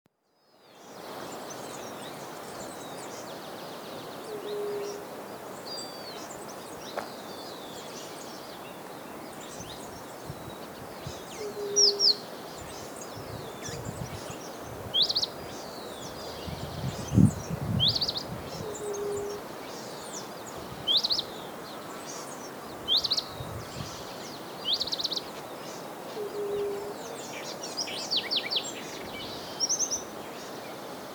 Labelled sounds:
Thick-billed Euphonia (Euphonia laniirostris)
- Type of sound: song
- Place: Puellaro (near Perucho), Distrito Metropolitano de Quito, Pichincha, Ecuador
- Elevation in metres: 1600
- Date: 2020-05-24 09:47
- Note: Imitando a Bran-coloured Flycatcher y Tropical Kingbird